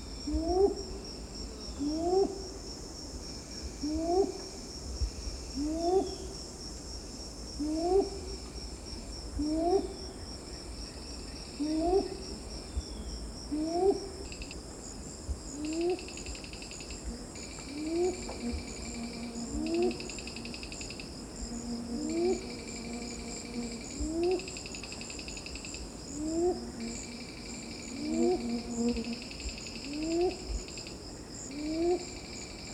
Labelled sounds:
Red-billed Ground Cuckoo (Neomorphus pucheranii)
- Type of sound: song